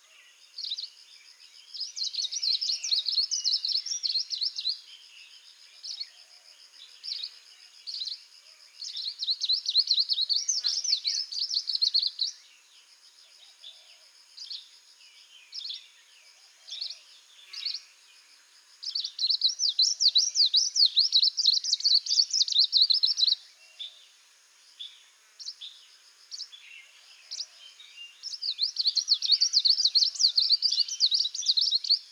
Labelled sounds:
Two-barred Warbler (Phylloscopus plumbeitarsus)